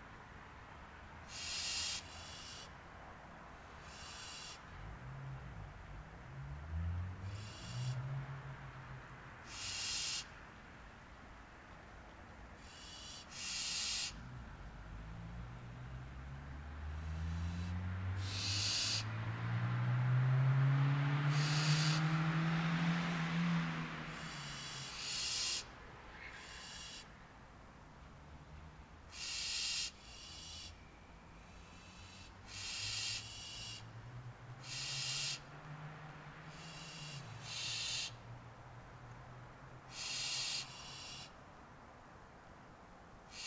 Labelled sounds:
Western Barn Owl (Tyto alba)